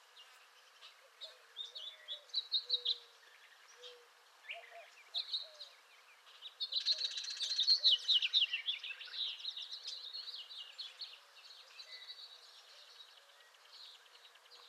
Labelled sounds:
Black-headed Grosbeak (Pheucticus melanocephalus)
- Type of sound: song